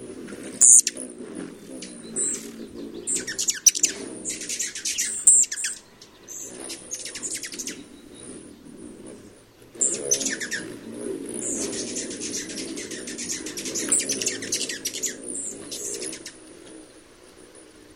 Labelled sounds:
Rufous Hummingbird (Selasphorus rufus)
- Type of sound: flight call